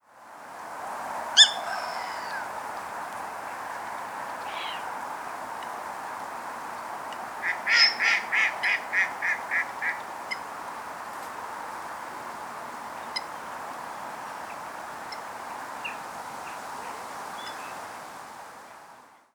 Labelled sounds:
Mallard (Anas platyrhynchos)
- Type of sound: call
- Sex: female
- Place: Coombe Country park, Coventry, Warwickshire, England, United Kingdom
- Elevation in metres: 80
- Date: 2020-10-19 16:13